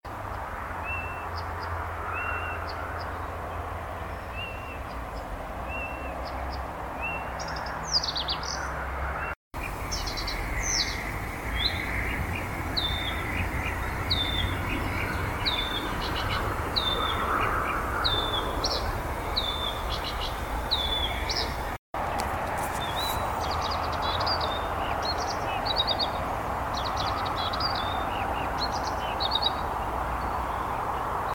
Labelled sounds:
Blyth's Reed Warbler (Acrocephalus dumetorum)
- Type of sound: imitation, song
- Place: Lappeenranta, Lappeenranta, South Karelia, Finland
- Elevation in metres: 80
- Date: 2021-07-13 06:30